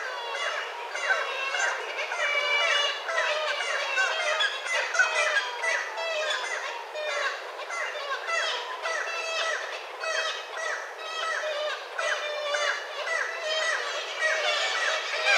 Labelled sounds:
Black-legged Kittiwake (Rissa tridactyla)